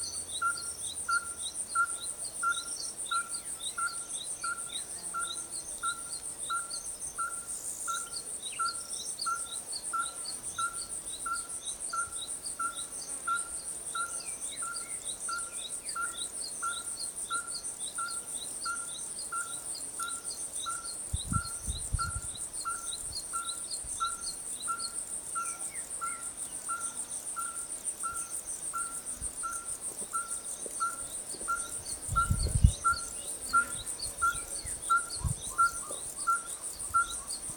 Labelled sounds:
Yellow-fronted Tinkerbird (Pogoniulus chrysoconus)
- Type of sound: song